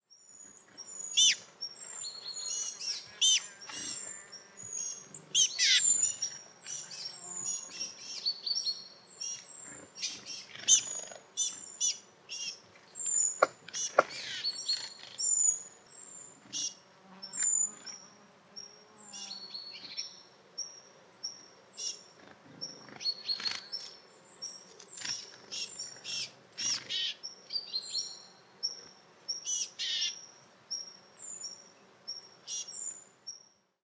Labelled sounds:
Willow Tit (Poecile montanus)
- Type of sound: begging call
- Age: juvenile
- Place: Kåddis, Umeå, Västerbottens län, Sweden
- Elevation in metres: 60
- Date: 2023-07-22 07:00